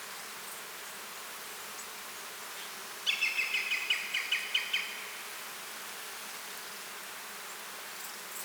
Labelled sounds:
European Green Woodpecker (Picus viridis)
- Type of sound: flight call
- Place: Arrondissement de Nice (near Tende), Alpes-Maritimes, Provence-Alpes-Côte d'Azur, France
- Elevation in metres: 1700
- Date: 2023-08-23 08:00